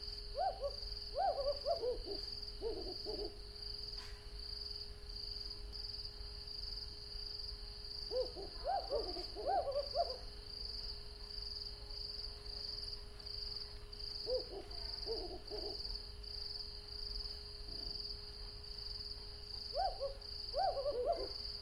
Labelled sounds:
African Wood Owl (Strix woodfordii)
- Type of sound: duet
- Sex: female, male
- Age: adult
- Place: Wild Fig Farm, Wild Fig Country Estate, South Africa
- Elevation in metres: 900
- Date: 2018-12-28 22:00